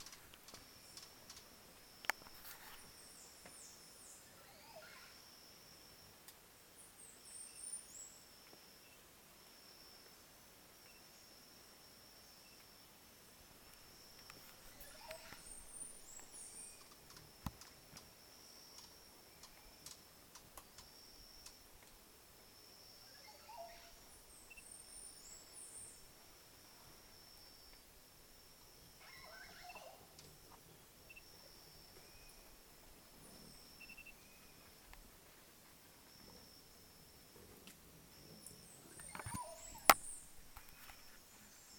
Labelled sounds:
Rufous-tailed Hummingbird (Amazilia tzacatl)
- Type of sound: call
- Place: Rancho Naturalista, Costa Rica
- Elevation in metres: 1000
- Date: 2018-03-07 09:00